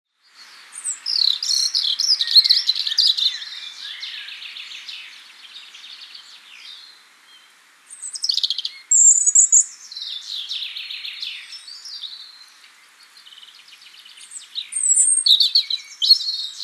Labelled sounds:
European Robin (Erithacus rubecula)
- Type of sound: song
- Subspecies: rubecula
- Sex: male
- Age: adult
- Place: Trebišov, Košický kraj, Slovakia
- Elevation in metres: 110
- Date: 2019-04-15 11:00